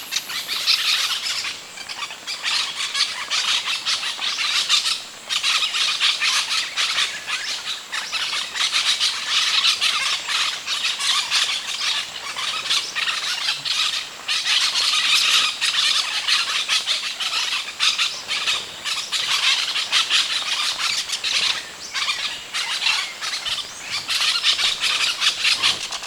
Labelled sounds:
Brown-throated Parakeet (Eupsittula pertinax)
- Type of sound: song